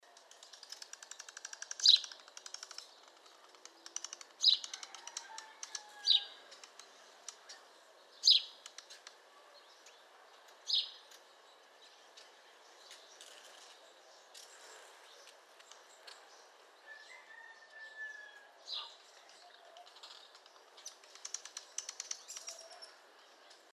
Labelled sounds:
Violet-crowned Hummingbird (Leucolia violiceps)
- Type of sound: call
- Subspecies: ellioti
- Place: Alamos, Sonora, Mexico
- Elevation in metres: 300
- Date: 2018-07-25 13:24
- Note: at least two Violet-crowns involved in hard chip series, the last of which does not have House Sparrow calls on top of it